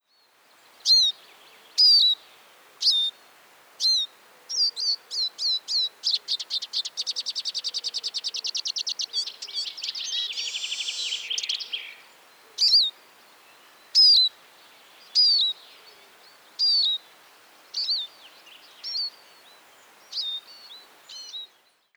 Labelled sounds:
Eurasian Siskin (Spinus spinus)
- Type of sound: call, song
- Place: Kurgja, Põhja-Pärnumaa Rural Municipality, Pärnu maakond, Estonia
- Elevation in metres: 40
- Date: 2022-05-24 18:00